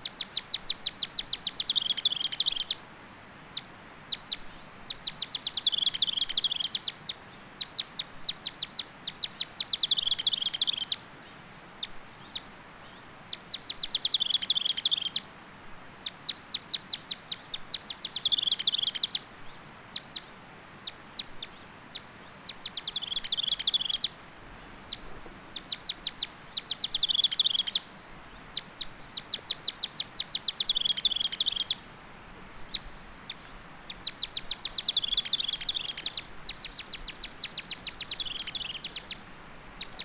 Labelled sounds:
Buff-winged Cinclodes (Cinclodes fuscus)
- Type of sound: song